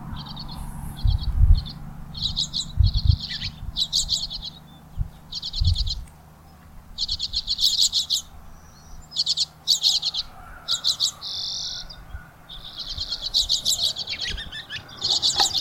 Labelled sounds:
Arctic Redpoll (Acanthis hornemanni)
- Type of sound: call
- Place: Nome, Nome, Alaska, United States
- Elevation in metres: 40
- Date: 2018-05-28 08:00